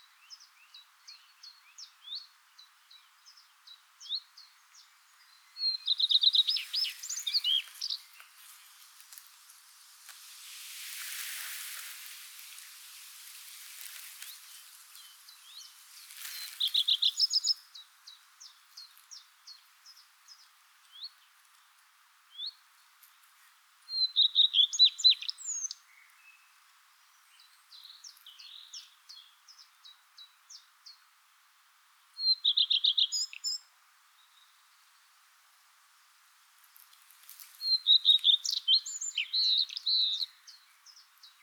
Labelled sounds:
Common Redstart (Phoenicurus phoenicurus)
- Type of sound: song